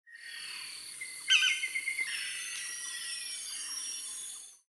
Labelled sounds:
Greater Yellownape (Chrysophlegma flavinucha)
- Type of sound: call
- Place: Telecom loop. Fraser's Hill (Bukit Fraser), Pahang, Malaysia
- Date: 2014-05-25 07:30